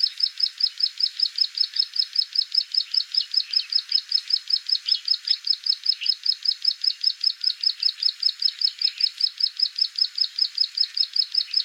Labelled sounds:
Plain Prinia (Prinia inornata)
- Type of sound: song